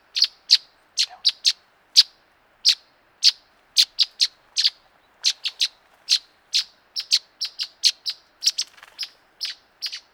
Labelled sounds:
Rufous Wren (Cinnycerthia unirufa)
- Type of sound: call